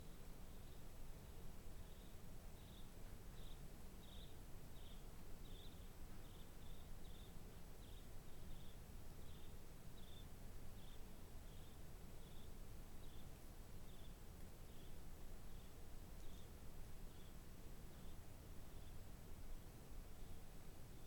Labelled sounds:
Curlew Sandpiper (Calidris ferruginea)
- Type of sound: call, flight call, nocturnal flight call
- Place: Stiens, Leeuwarden, Friesland, Netherlands
- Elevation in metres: 0
- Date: 2021-08-20 02:12